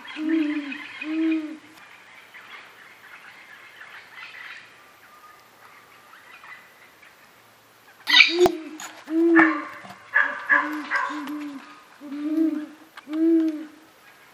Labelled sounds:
Great Horned Owl (Bubo virginianus)
- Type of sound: song